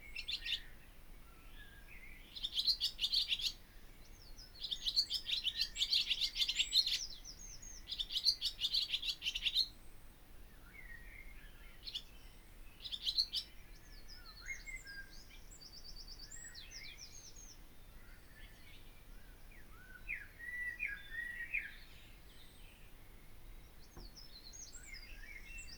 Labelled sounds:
Barn Swallow (Hirundo rustica)
- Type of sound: song